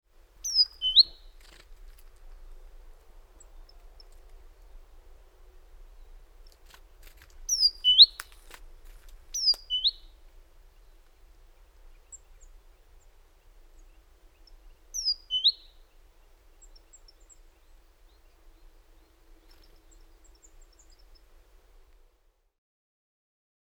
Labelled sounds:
Great Tit (Parus major)
- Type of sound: call
- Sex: female
- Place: Gmina Lipowiec Kościelny, Mława County, Masovian Voivodeship, Poland
- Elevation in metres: 160
- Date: 2017-03-06 12:30